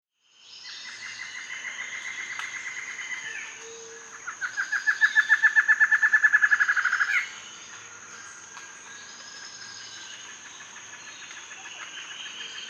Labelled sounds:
Barred Antshrike (Thamnophilus doliatus)
- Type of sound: song
- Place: Carara NP area, Puntarenas, Costa Rica
- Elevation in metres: 10
- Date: 2010-03-23 07:00